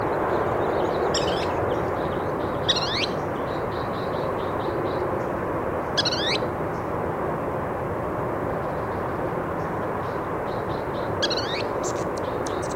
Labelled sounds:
Thick-billed Kingbird (Tyrannus crassirostris)
- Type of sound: call
- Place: Horsethief Canyon Park, San Dimas, Los Angeles County, California, United States
- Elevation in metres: 340
- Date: 2017-02-20 09:37